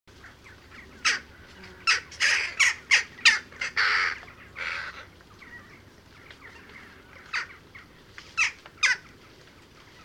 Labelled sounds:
Western Jackdaw (Coloeus monedula)
- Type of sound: call
- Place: Vrångebäck, Almnäs Hjo Västergötland, Sweden
- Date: 2011-09-17 13:57
- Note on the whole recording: Calls from a flock eating acorn